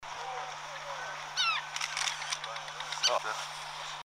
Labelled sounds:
Antarctic Tern (Sterna vittata)
- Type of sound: call
- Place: Snares Island, New Zealand
- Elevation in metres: 3
- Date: 2000-11-25 09:00
- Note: sound taken off a video. Unfortunately this cut has camera shutters etc